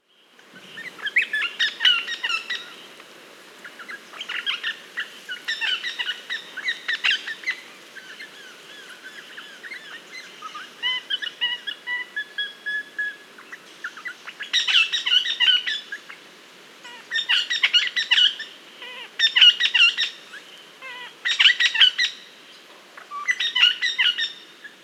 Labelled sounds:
Australian Ringneck (Barnardius zonarius)
- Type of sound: call
- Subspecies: semitorquatus
- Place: Tomingley Rd, Dryandra Woodland, Western Australia, Australia
- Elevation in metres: 340
- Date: 2017-07-25 08:00